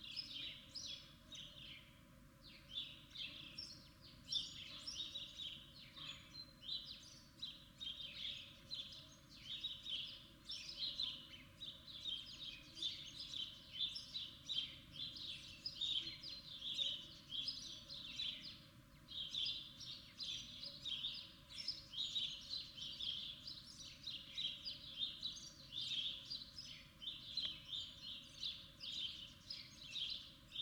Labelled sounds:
House Sparrow (Passer domesticus)